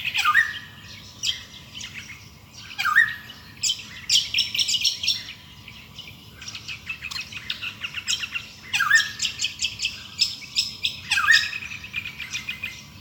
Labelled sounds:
Little Friarbird (Philemon citreogularis)
- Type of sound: dawn song